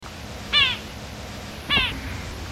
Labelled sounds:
Acacia Pied Barbet (Tricholaema leucomelas)
- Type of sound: song
- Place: North Pofadder (6km) on road to Onseepkans(R358), Northern Cape, South Africa
- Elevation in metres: 984
- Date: 2003-09-18